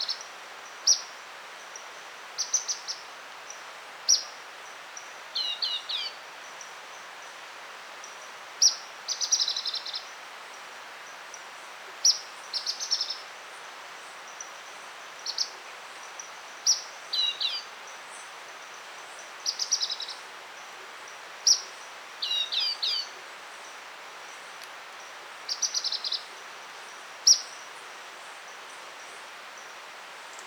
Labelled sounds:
Orange-bellied Euphonia (Euphonia xanthogaster)
- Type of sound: call